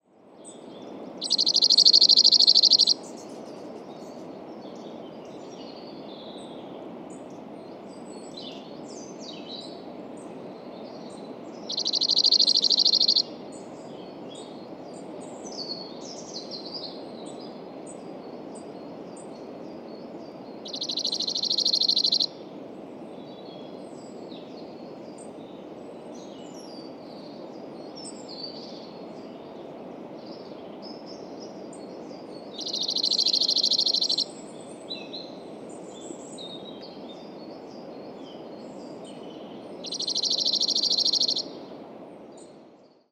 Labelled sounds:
Cirl Bunting (Emberiza cirlus)
- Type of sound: song
- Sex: male
- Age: adult
- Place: Lagoa de San Pedro ( Porto do Son), A Coruña, Galicia, Spain
- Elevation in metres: 10
- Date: 2022-04-13 13:00